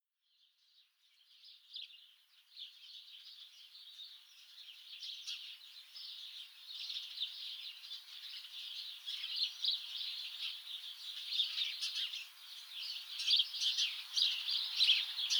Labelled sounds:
House Sparrow (Passer domesticus)
- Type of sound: alarm call, call, song
- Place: Ten Boer, Ten Boer, Groningen, Netherlands
- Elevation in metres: 0
- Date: 2019-08-24 13:44